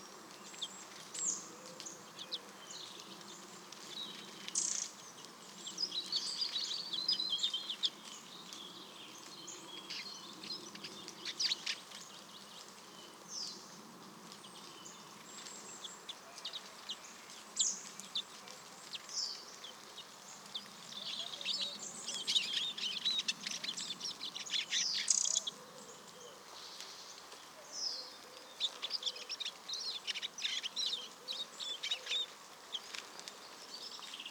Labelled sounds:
Lesser Redpoll (Acanthis cabaret)